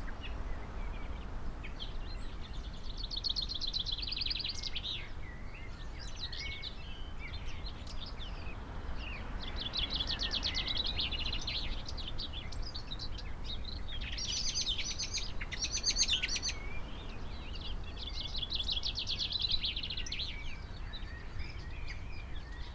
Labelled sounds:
Common Blackbird (Turdus merula)